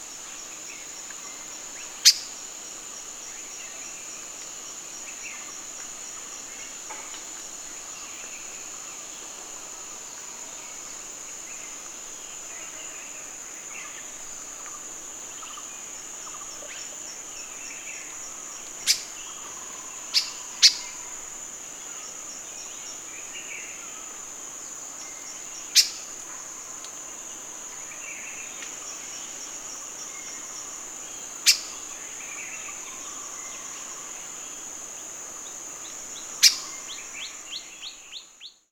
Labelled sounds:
Little Spiderhunter (Arachnothera longirostra)
- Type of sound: call